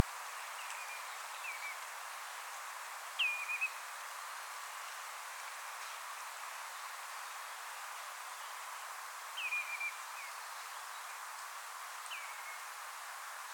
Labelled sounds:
Common Redshank (Tringa totanus)
- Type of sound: flight call
- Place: Maarn, Utrechtse Heuvelrug, Utrecht, Netherlands
- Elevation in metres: 10
- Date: 2019-03-12 05:00